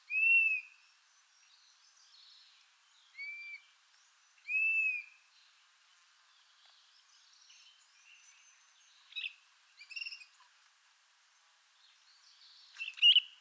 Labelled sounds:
Dusky-capped Flycatcher (Myiarchus tuberculifer)